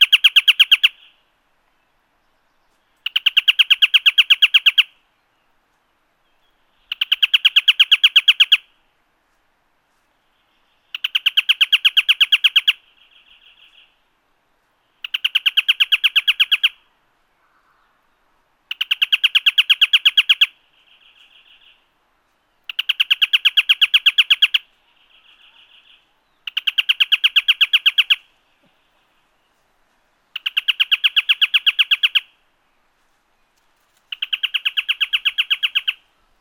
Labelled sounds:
Ochre-flanked Tapaculo (Eugralla paradoxa)
- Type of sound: song